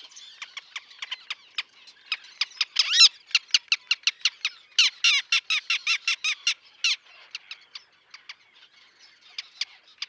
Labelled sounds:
Common Tern (Sterna hirundo)
- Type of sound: alarm call